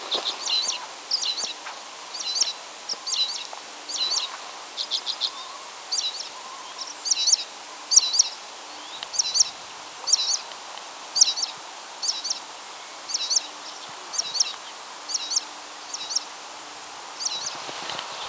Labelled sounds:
Common Redpoll (Acanthis flammea)
- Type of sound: call
- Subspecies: rostrata
- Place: Northeastern Region, Iceland
- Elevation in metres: 40
- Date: 2018-07-27 06:00